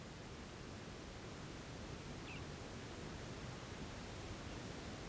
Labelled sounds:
Eurasian Dotterel (Charadrius morinellus)
- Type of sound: nocturnal flight call
- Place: Northrepps, Norfolk, England, United Kingdom
- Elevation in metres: 50
- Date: 2022-08-27 22:30